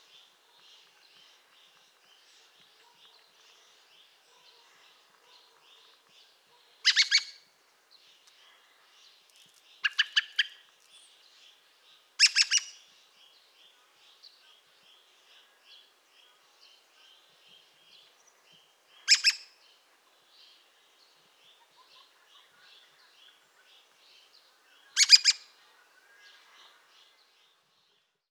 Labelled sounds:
Black-throated Thrush (Turdus atrogularis)
- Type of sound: call